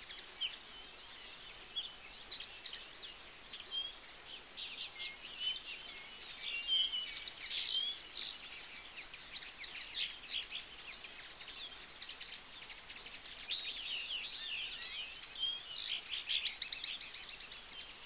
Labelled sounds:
Common Linnet (Linaria cannabina)